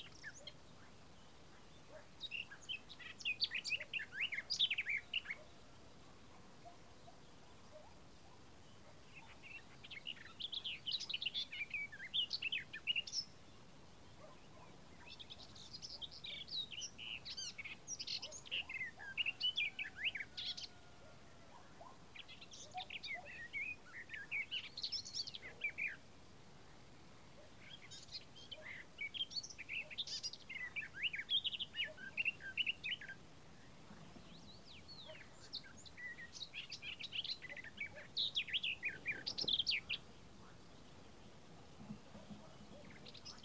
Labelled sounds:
Garden Warbler (Sylvia borin)
- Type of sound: song